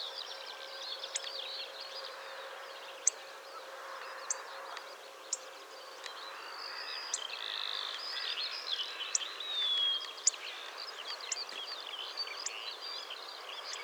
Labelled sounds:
Hawfinch (Coccothraustes coccothraustes)
- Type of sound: flight call
- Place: Davron, Yvelines, Île-de-France, France
- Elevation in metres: 110
- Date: 2020-04-11 07:00